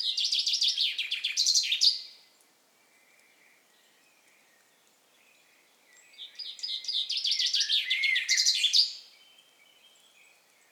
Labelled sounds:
Common Chaffinch (Fringilla coelebs)